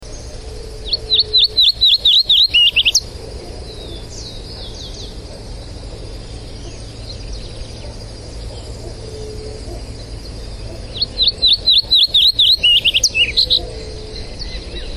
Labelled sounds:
Southern Yellowthroat (Geothlypis velata)
- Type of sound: song
- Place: Arenitas Blancas, Salto, Uruguay
- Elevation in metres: 10
- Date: 2010-11-13 08:00